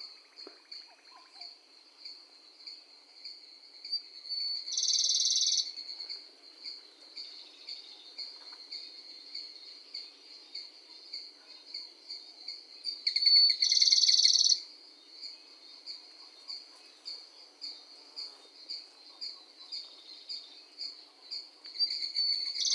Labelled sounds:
Brown Emutail (Bradypterus brunneus)
- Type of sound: song